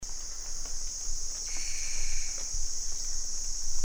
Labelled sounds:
Ashy Woodpecker (Mulleripicus fulvus)
- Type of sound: song
- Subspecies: fulvus
- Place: Palau Batudaka, Togian Islands, nr Taningkola, Indonesia
- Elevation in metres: 40
- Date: 2011-06-21 08:30